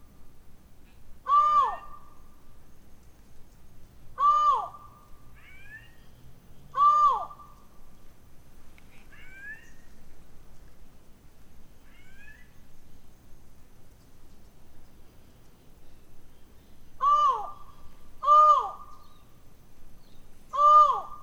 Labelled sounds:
Collared Forest Falcon (Micrastur semitorquatus)
- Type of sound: call